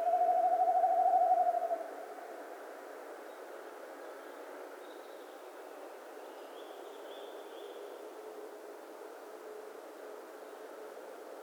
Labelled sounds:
Tawny Owl (Strix aluco)
- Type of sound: song